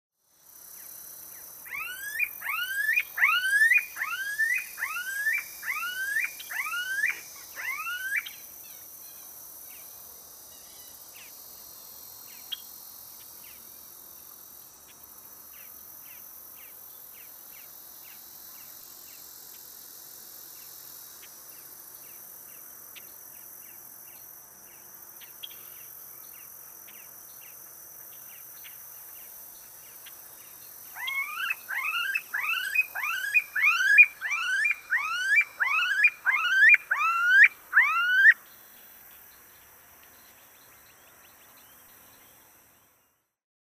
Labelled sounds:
Smooth-billed Ani (Crotophaga ani)
- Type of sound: call, flight call
- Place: Arthur R. Mitchell Loxahatchee Natonal Wildlife Refuge, Palm Beach, Florida, United States
- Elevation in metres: 10
- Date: 2015-07-17 07:54
- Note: -called from tree and then called in flight between trees, the flight was to tree where a pair is attempting to nest -in trees along canal surrounded by marsh